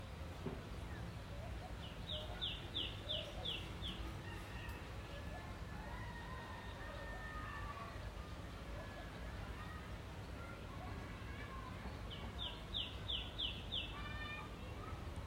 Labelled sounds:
Splendid Sunbird (Cinnyris coccinigastrus)
- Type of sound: song
- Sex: male
- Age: adult
- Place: Abidjan, Abidjan, District Autonome d'Abidjan, Ivory Coast
- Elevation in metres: 40
- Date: 2022-07-05 12:00